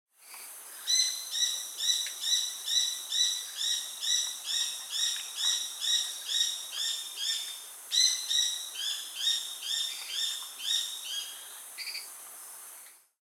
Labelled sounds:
Melanesian Kingfisher (Todiramphus tristrami)
- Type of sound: song
- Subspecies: alberti
- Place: Near Tohei, Kunua District, Autonomous Region of Bougainville, Papua New Guinea
- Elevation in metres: 200
- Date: 2019-10-19 06:30